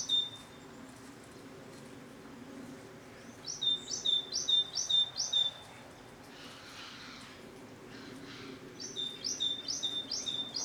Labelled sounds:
Great Tit (Parus major)
- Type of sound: song